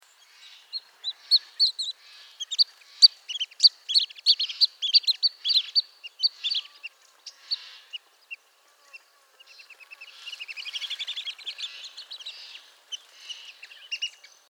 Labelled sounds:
Pygmy Nuthatch (Sitta pygmaea)
- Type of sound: call
- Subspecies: melanotis
- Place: Crest Trail, Chiricahua Mountains, United States
- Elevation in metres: 2600
- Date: 2020-08-14 08:16
- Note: five birds on a dead pine, then in flight; brief but close